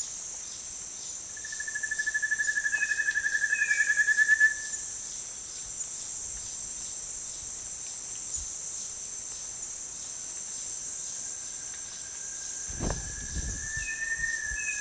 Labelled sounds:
Black-headed Antthrush (Formicarius nigricapillus)
- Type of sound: song